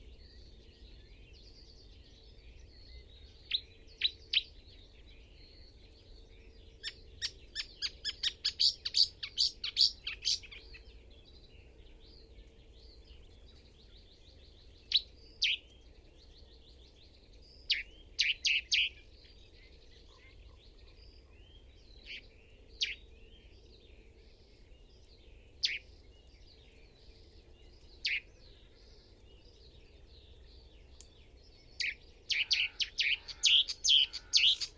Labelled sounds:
Marsh Warbler (Acrocephalus palustris)
- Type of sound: song